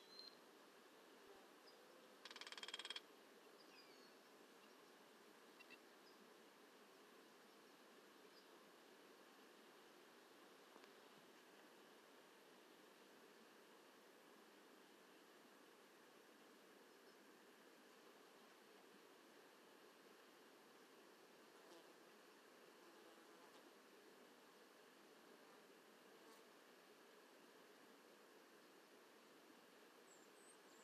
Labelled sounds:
Nuttall's Woodpecker (Dryobates nuttallii)